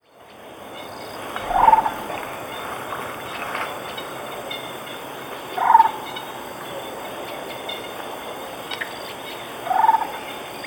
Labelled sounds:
Lineated Barbet (Psilopogon lineatus)
- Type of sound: song
- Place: Thai Samakkhi Village, Amphoe Wang Nam Khiao, Chang Wat Nakhon Ratchasima, Thailand
- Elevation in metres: 440
- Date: 2020-09-05 17:32